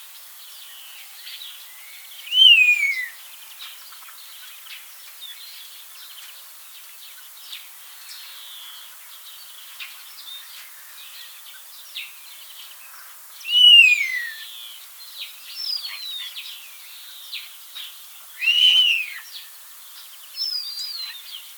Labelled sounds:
Common Starling (Sturnus vulgaris)
- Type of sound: call, imitation, song
- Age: adult
- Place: Kinderspielplatz, Hagenheim/Hofstetten, Landsberg/Lech, Oberbayern, Bayern, Germany
- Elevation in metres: 650
- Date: 2021-02-22 11:39
- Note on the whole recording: 3 Starlings in a birch with two nisting boxes. Interestig different whistles at the beginning. Imitations: Milvus migrans: 00:29, Buteo buteo: 01:25, Oriolus oriolus: 00:35 and 01:33, Northern Lapwing: 00:26 and 01 :20 ff, Sylvia atricapilla (?). 00:31